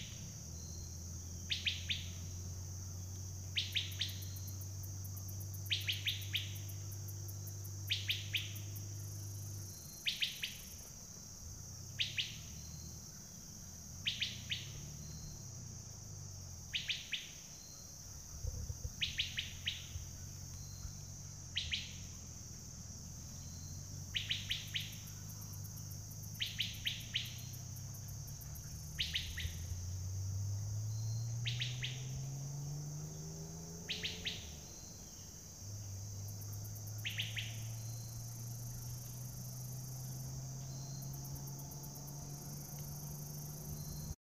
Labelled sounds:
Wood Thrush (Hylocichla mustelina)
- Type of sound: call